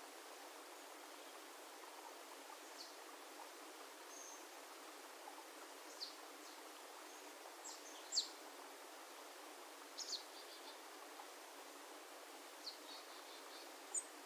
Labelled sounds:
Marsh Tit (Poecile palustris)
- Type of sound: call